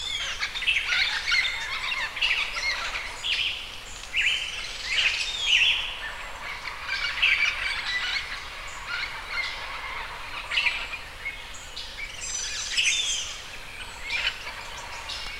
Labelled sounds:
Lilac-crowned Amazon (Amazona finschi)
- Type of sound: call
- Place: La Maria, Colima, Mexico
- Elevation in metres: 1200
- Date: 2002-03-27 11:30
- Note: ID certainty 100%. (Archiv. tape 142 side B track 48 seq. A)